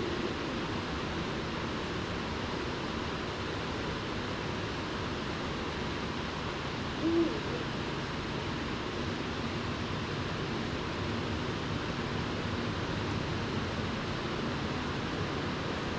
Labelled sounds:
Eurasian Eagle-Owl (Bubo bubo)